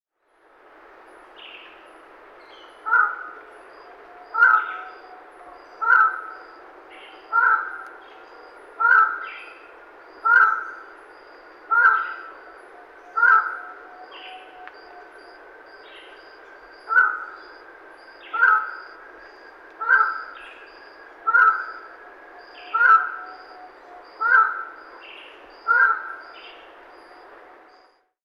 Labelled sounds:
Highland Tinamou (Nothocercus bonapartei)
- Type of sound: song
- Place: Rancho Grande area, Aragua, Venezuela
- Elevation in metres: 1200
- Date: 1995-03-26 07:15
- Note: ID certainty 100%. (Archiv. tape 16 side B track 2 seq. B)